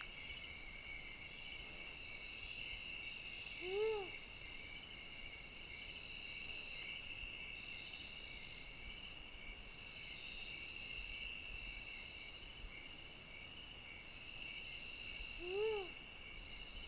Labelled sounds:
Striped Owl (Asio clamator)
- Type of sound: call